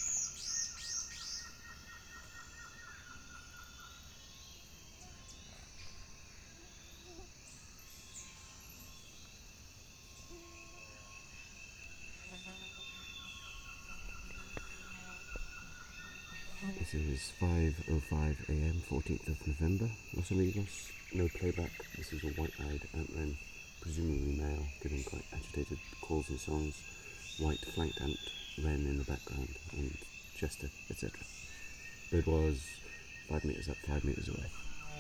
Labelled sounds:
White-eyed Stipplethroat (Epinecrophylla leucophthalma)
- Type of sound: ? song